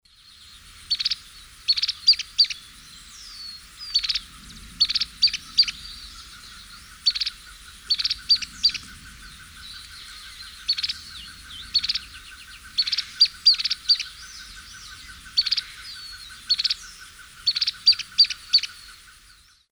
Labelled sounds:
White-throated Tyrannulet (Mecocerculus leucophrys)
- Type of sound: dawn song
- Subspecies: rufomarginatus
- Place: Pichincha: Loma Yanayacu Polylepis forest, Volcán Pichincha, Ecuador
- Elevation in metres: 3600